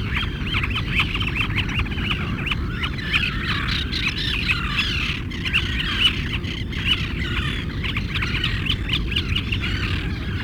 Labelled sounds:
Semipalmated Plover (Charadrius semipalmatus)
- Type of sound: call